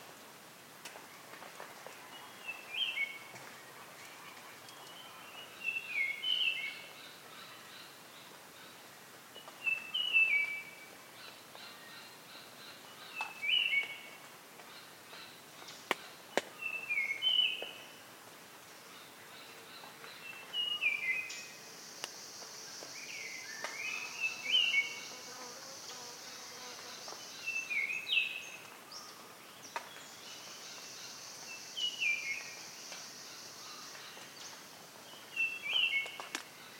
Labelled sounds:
Olive-flanked Ground Robin (Cossypha anomala)
- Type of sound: song